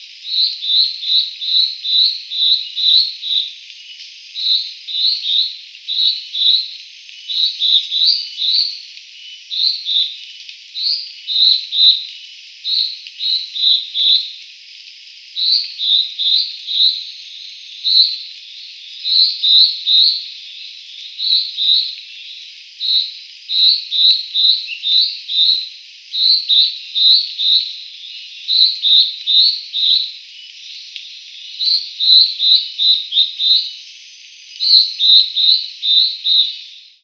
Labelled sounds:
Yellow-bellied Bulbul (Alophoixus phaeocephalus)
- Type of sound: call
- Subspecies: phaeocephalus
- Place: Besitang, Kabupaten Langkat, Sumatera Utara, Indonesia
- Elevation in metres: 50
- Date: 2017-04-26 11:39